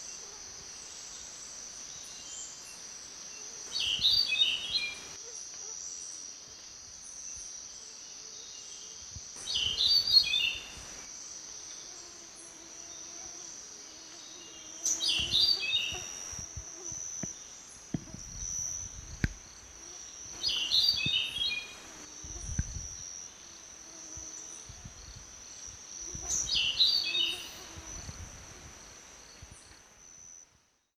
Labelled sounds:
Black-headed Nightingale-Thrush (Catharus mexicanus)
- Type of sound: call